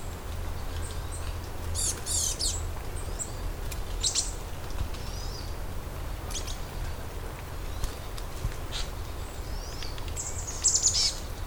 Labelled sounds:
Chestnut-backed Chickadee (Poecile rufescens)
- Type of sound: call